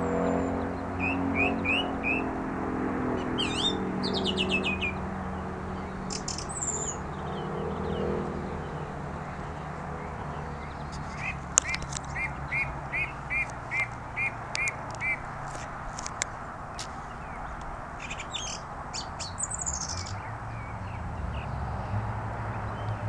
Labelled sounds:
Song Thrush (Turdus philomelos)
- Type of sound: song